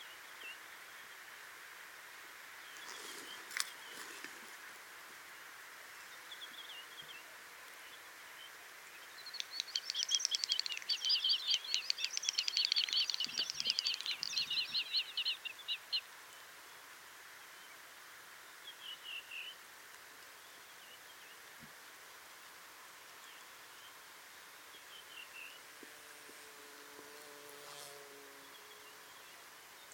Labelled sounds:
Great Snipe (Gallinago media)
- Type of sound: song